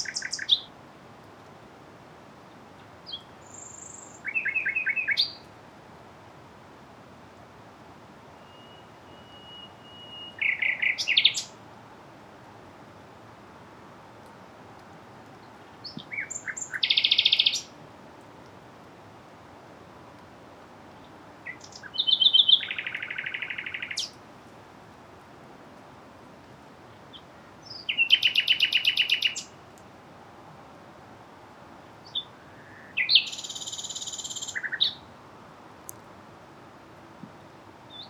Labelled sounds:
Common Nightingale (Luscinia megarhynchos)
- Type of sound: song